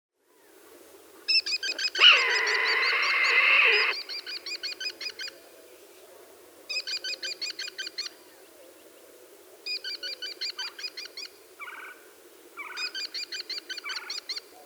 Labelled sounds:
Red-tailed Hawk (Buteo jamaicensis)
- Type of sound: call
- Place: Organ Pipe Cactus NM, Arizona, United States
- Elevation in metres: 500
- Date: 2011-06-15 08:26
- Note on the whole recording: American Kestrel was flying around, harassing the Red-tailed Hawk at times, on telephone pole